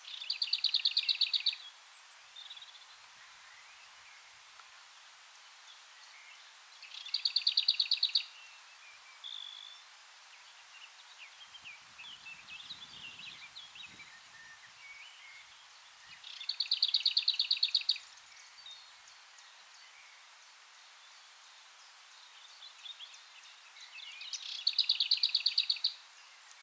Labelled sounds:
Lesser Whitethroat (Curruca curruca)
- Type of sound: song